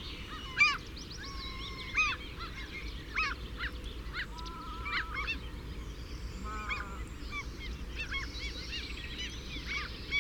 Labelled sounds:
Common Gull (Larus canus)